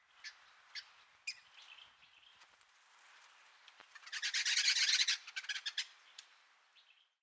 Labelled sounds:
Brown Babbler (Turdoides plebejus)
- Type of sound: call
- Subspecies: platycirca
- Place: Langue de Barbarie NP, Saint-Louis, Senegal
- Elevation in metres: 0
- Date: 2015-04-04 17:00
- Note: 4 birds together